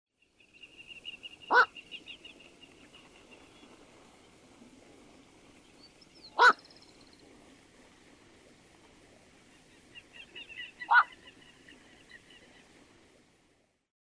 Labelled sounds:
Black-crowned Night Heron (Nycticorax nycticorax)
- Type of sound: alarm call
- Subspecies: hoactli
- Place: Saladillo, provincia de Buenos Aires, Argentina
- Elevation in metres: 45